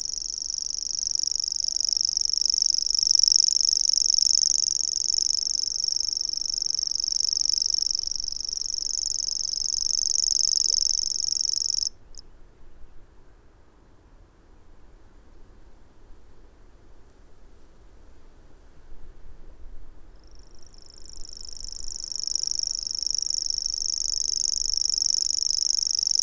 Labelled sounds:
Common Grasshopper Warbler (Locustella naevia)
- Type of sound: song